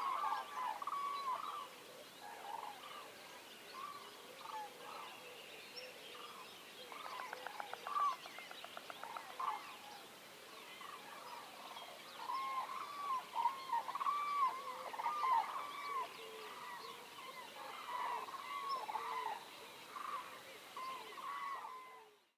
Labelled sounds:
Common Crane (Grus grus)
- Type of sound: flight call